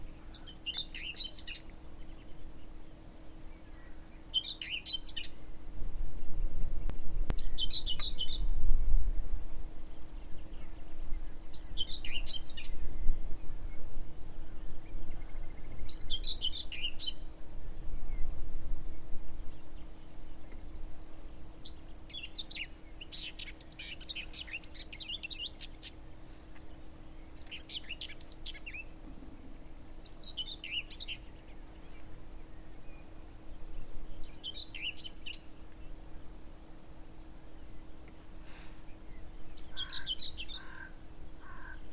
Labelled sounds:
Common Whitethroat (Curruca communis)
- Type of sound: song
- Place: Altmarkkreis Salzwedel (near Klötze), Sachsen-Anhalt, Germany
- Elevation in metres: 60
- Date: 2021-05-03 06:22
- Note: Olympus LS-P2 - recording not modified. In dense bushrow